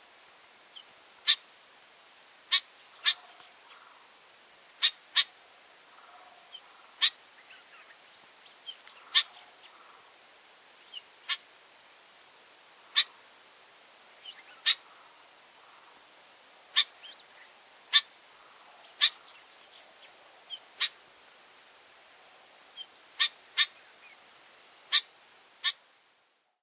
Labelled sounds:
Familiar Chat (Oenanthe familiaris)
- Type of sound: alarm call